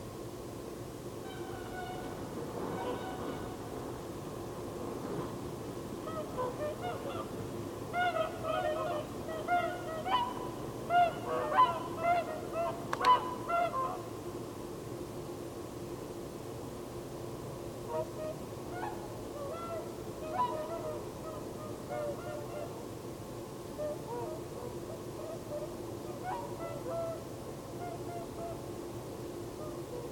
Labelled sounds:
Whooper Swan (Cygnus cygnus)
- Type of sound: call, flight call, nocturnal flight call
- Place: Great Britain (near Scopwick), Lincolnshire, England, United Kingdom
- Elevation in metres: 20
- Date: 2021-03-21 22:42